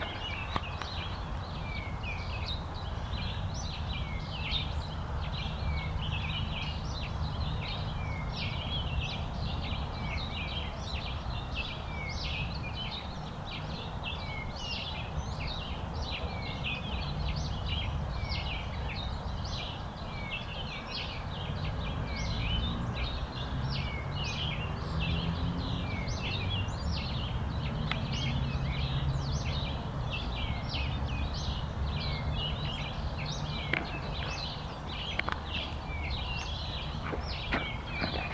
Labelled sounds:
Cape Robin-Chat (Cossypha caffra)
- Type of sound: song